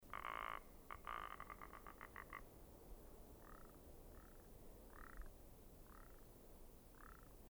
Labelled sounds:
Rock Ptarmigan (Lagopus muta)
- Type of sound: call
- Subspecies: muta
- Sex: male
- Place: Casteil, Pyrénées-Orientales, Occitanie, France
- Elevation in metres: 2700
- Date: 2014-04-23 06:30